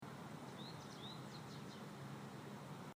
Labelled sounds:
American Goldfinch (Spinus tristis)
- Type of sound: song
- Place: Centennial, Arapahoe County, Colorado, United States
- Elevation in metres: 1700
- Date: 2014-07-23 15:11
- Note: This recording made with my iPhone. I was standing on the sidewalk and heard this bird in the neighbor's backyard, suburban habitat. The bird was not seen